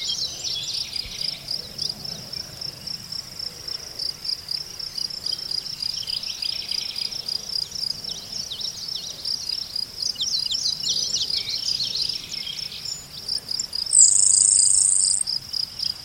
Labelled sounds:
Grasshopper Sparrow (Ammodramus savannarum)
- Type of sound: song